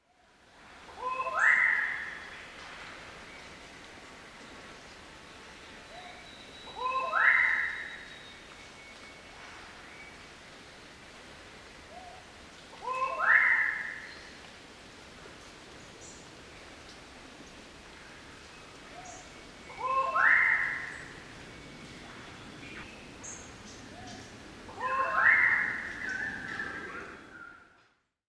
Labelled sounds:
Pied Currawong (Strepera graculina)
- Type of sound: song
- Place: Border Ranges National Park (near Border Ranges), New South Wales, Australia
- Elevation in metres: 800
- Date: 2013-07-16 10:00